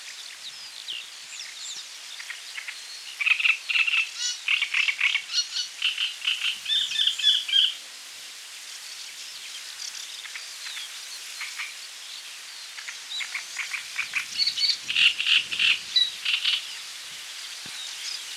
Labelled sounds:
Great Reed Warbler (Acrocephalus arundinaceus)
- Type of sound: song
- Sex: male
- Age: adult
- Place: Polder nahe Criewen, Germany
- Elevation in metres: 0
- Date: 2023-05-26 11:31